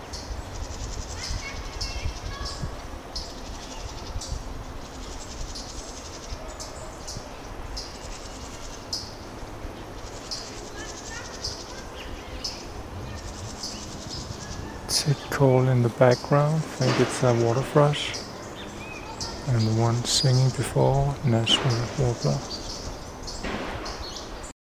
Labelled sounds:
Louisiana Waterthrush (Parkesia motacilla)
- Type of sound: call